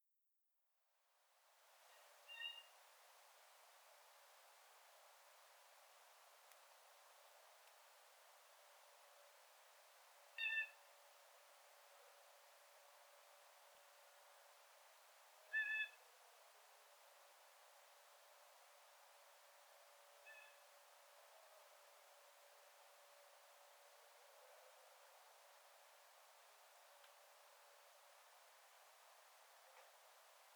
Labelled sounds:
Eurasian Coot (Fulica atra)
- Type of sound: flight call
- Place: tuin Guus, Laplacestraat Amsterdam, Netherlands
- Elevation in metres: -3
- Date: 2016-04-16 03:24